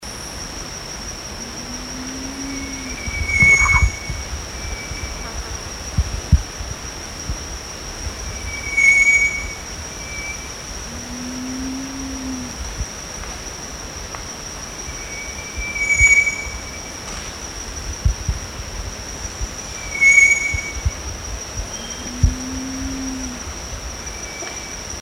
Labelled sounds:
Red-knobbed Imperial Pigeon (Ducula rubricera)
- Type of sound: song
- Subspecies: rufigula
- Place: lower Baranaigasi Ridge, Makira, Solomon Islands
- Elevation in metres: 350
- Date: 2006-12-06 07:45
- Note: Also Drongo(?) Not seen. Tape ref. B 352-355